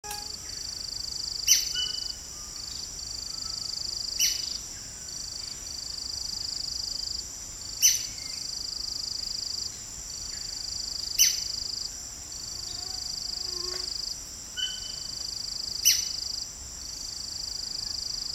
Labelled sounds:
White-crested Spadebill (Platyrinchus platyrhynchos)
- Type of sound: call
- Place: Centro de Investigación y Conservación de Río Los Amigos (CICRA), Peru
- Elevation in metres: 260
- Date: 2018-08-02 09:00